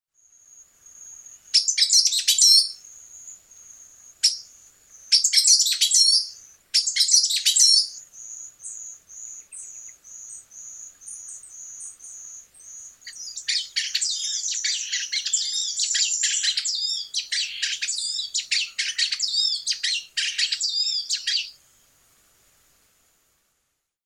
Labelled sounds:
Magpie Tanager (Cissopis leverianus)
- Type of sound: song
- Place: Yacutinga Lodge, Andresito, Misiones, Argentina
- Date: 2003-03-20